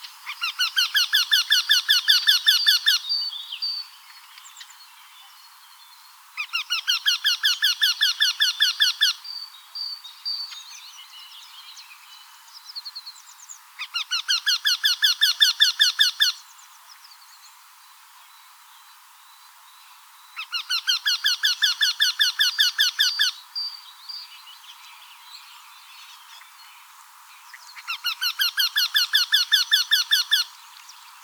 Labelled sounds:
Eurasian Wryneck (Jynx torquilla)
- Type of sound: song